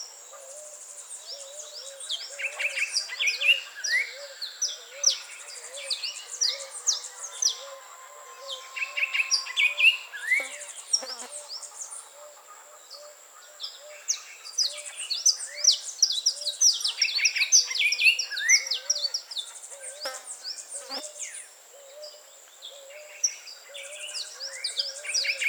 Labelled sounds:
Olivaceous Saltator (Saltator olivascens)
- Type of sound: song